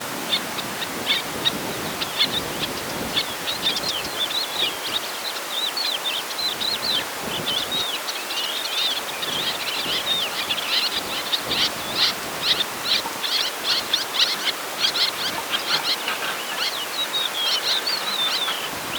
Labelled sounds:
Little Tern (Sternula albifrons)
- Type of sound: flight call
- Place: Cabanas de Tavira (near Cabanas), Tavira, Faro, Portugal
- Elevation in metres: 0
- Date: 2019-05-04 11:25